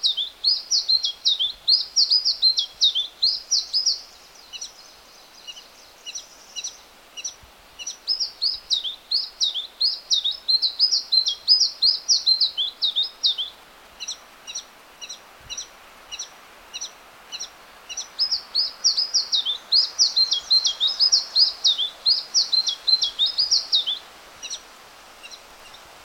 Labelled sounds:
Common Chiffchaff (Phylloscopus collybita)
- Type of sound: song